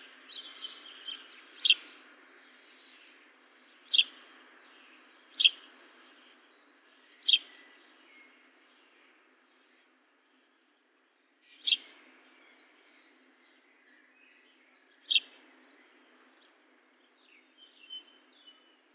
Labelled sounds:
House Sparrow (Passer domesticus)